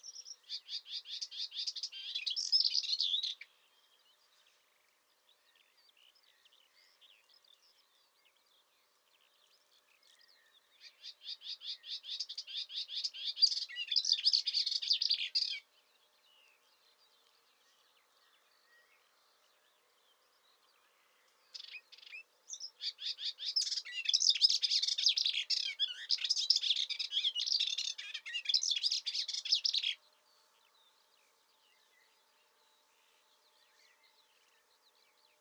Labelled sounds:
Melodious Warbler (Hippolais polyglotta)
- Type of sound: song